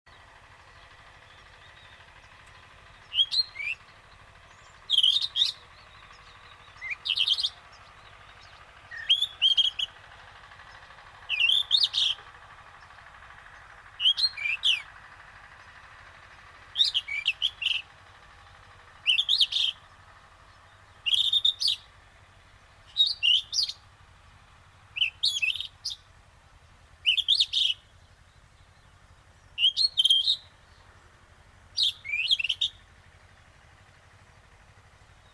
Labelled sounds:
Rufous-tailed Scrub Robin (Cercotrichas galactotes)
- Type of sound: flight song, song
- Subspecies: galactotes
- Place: bollullos par del condado, huelva, andalucía, Spain
- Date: 2016-07-03